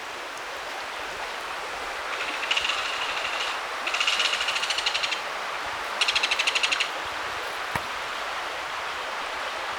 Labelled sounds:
Ringed Kingfisher (Megaceryle torquata)
- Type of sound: song
- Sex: male
- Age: adult
- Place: Curacautín, Malleco Province, Araucania, Chile
- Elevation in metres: 1000
- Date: 2012-10-12 17:30
- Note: Grabado en sitio de reproducción